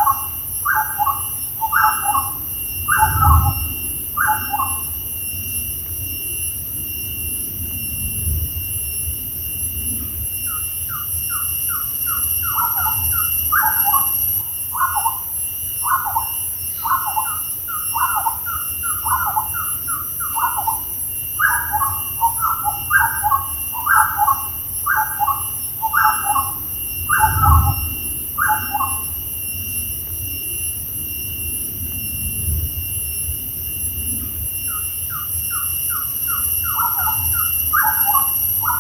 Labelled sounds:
Large Scimitar Babbler (Erythrogenys hypoleucos)